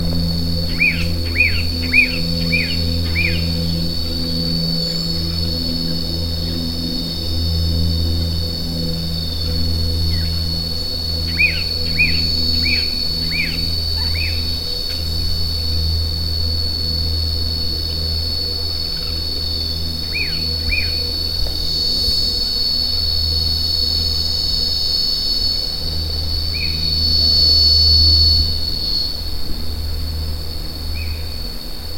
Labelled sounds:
Black-backed Puffback (Dryoscopus cubla)
- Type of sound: song
- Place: Chembe Bird Sanctuary, near Kalulushi, Copperbelt, Zambia
- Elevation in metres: 1200
- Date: 2013-11-01 13:00
- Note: ID by Bram Piot